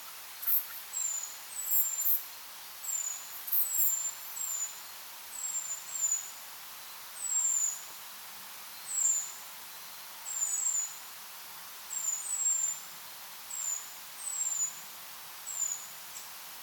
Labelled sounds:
Spotted Flycatcher (Muscicapa striata)
- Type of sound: alarm call